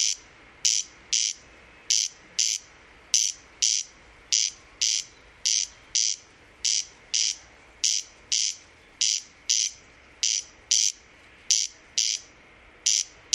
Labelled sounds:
Corn Crake (Crex crex)
- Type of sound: song